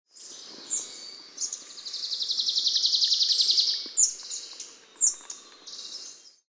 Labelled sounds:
Sikkim Treecreeper (Certhia discolor)
- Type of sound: song
- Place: Eagle Nest, Bompu camp area, Arrunachal Pradesh, India
- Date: 2018-04-01 08:30